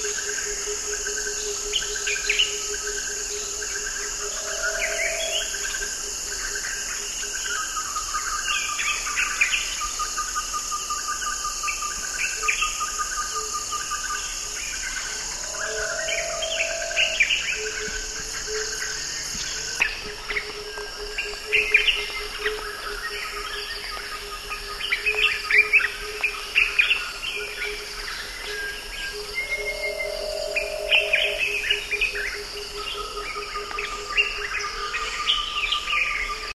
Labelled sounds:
Yellow-spotted Barbet (Buccanodon duchaillui)
- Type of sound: song